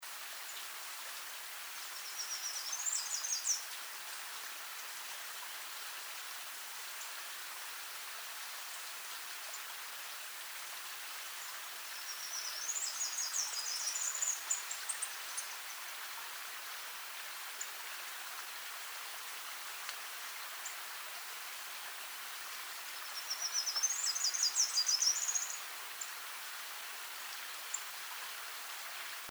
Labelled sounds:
Three-banded Warbler (Basileuterus trifasciatus)
- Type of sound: song
- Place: San Pedro de la Bendita, W of Catamayo, Loja, Ecuador
- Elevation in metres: 1850
- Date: 2004-01-26 07:50
- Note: Response to playback from a pair in semi-arid quebrada